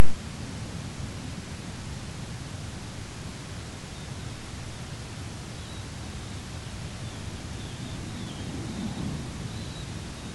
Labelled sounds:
Dunlin (Calidris alpina)
- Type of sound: nocturnal flight call
- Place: Tory Island, County Donegal, County Donegal, Ireland
- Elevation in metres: 10
- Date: 2021-09-03 03:30